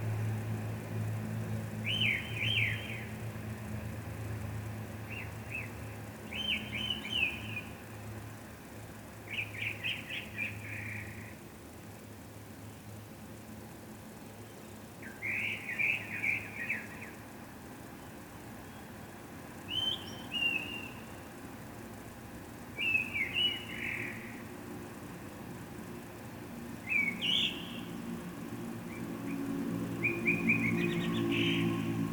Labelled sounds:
Tropical Mockingbird (Mimus gilvus)
- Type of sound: song